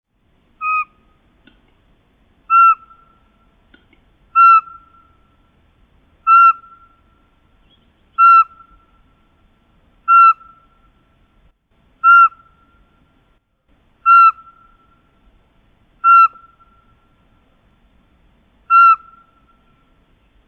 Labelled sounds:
Eurasian Pygmy Owl (Glaucidium passerinum)
- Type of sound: song
- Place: Ruorasmäki, Pertunmaa, Finland
- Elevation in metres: 110
- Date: 2004-04-23
- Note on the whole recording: night